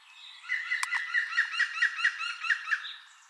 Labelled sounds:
European Green Woodpecker (Picus viridis)
- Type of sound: song
- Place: Hanover Region (near Landringhausen), Lower Saxony, Germany
- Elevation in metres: 70
- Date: 2021-05-31 15:00